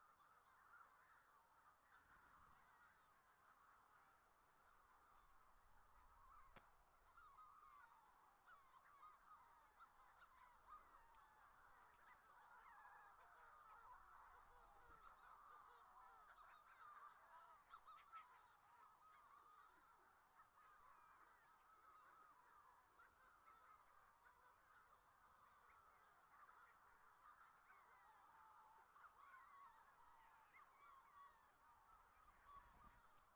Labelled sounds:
Manx Shearwater (Puffinus puffinus)
- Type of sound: call